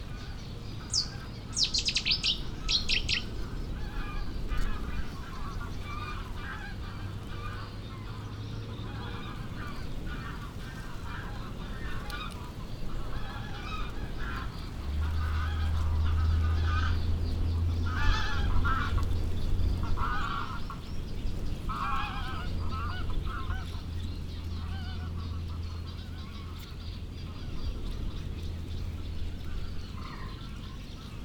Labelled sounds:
Cetti's Warbler (Cettia cetti)
- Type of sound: song
- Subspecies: cetti
- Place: Mendip District, (near Westhay), Somerset, England, United Kingdom
- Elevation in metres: 10
- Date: 2019-04-28 06:57